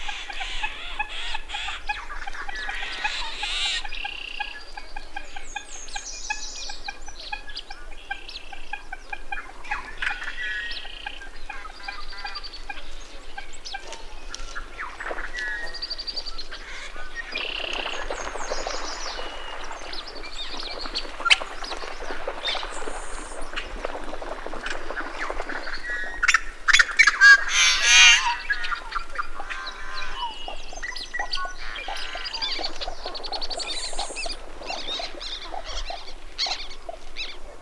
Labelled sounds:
Yellow-headed Blackbird (Xanthocephalus xanthocephalus)